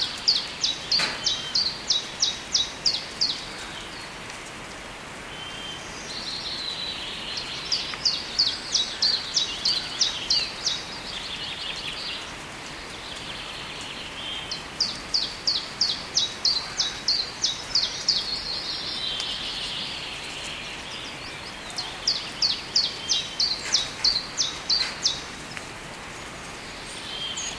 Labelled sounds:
Common Chiffchaff (Phylloscopus collybita)
- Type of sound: song